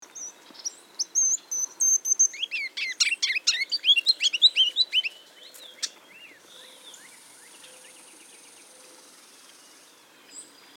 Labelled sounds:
Ruby-crowned Kinglet (Corthylio calendula)
- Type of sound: song
- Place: Miesville Ravine Park Reserve, Goodhue County, Minnesota, United States
- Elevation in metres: 220
- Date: 2014-04-18 07:15
- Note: Single song from a bird along the trail. Recorded with homemade parabolic reflector and Sony PCM-M10